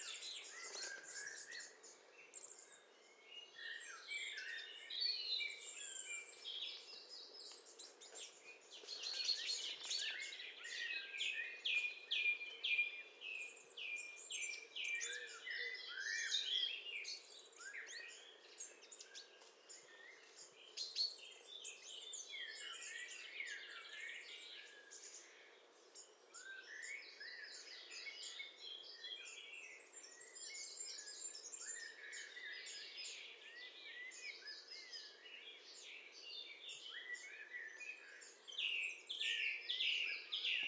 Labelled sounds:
Goldcrest (Regulus regulus)
- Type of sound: song